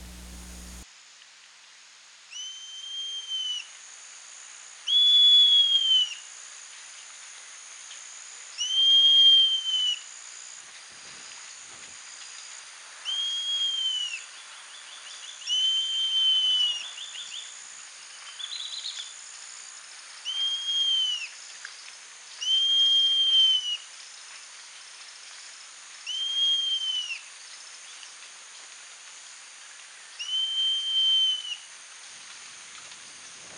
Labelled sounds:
Rusty-margined Flycatcher (Myiozetetes cayanensis)
- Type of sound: call, song
- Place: Finca La Bretaña, Vereda Guaracuara, San Luis de Palenque, Casanare, Colombia
- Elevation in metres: 190
- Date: 2012-07-06 09:00
- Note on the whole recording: Bosque de galeria. Dos individuos en borde de bosque cerca a nido activo.Reference:OHMJPLAA1130